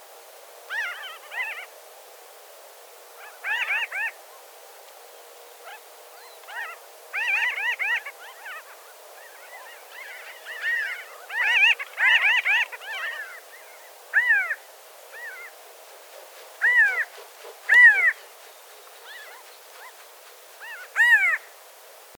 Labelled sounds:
Pinyon Jay (Gymnorhinus cyanocephalus)
- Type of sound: call